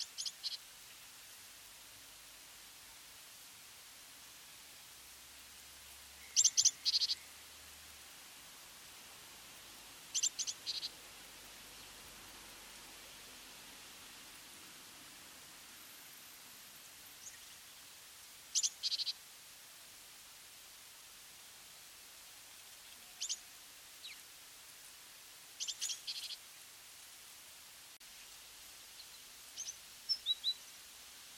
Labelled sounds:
Great Tit (Parus major)
- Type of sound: call